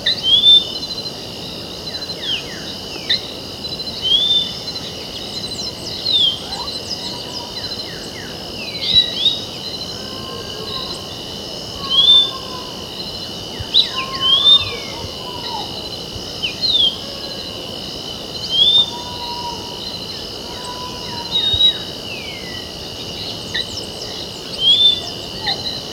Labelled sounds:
Thick-billed Euphonia (Euphonia laniirostris)
- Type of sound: flight call, song
- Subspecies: melanura
- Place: Morona-Santiago: e-slope Cord. de Cutucú: Uuntsuants, Ecuador
- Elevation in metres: 560
- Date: 2002-02-01 18:30